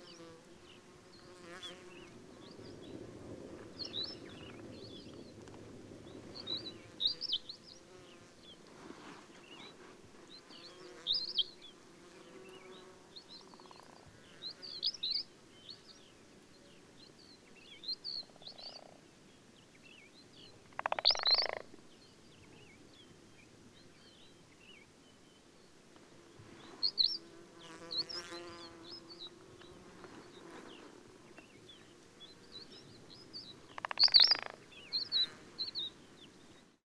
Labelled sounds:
Rufous-naped Lark (Mirafra africana)
- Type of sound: song